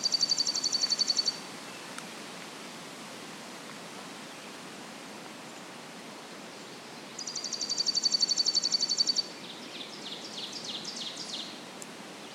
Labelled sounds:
Dark-eyed Junco (Junco hyemalis)
- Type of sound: song